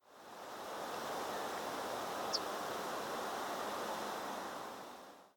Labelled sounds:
Yellowhammer (Emberiza citrinella)
- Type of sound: nocturnal flight call
- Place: Tarnos, Landes, Nouvelle-Aquitaine, France
- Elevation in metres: 40
- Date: 2022-03-20 04:45